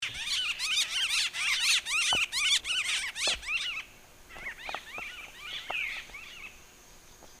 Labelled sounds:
Large Cuckooshrike (Coracina macei)
- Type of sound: call
- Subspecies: siamensis
- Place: Sorng Rokavorn Community Forest, Oddar Meanchey Province, Cambodia
- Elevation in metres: 60
- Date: 2010-11-23 10:00
- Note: group of three birds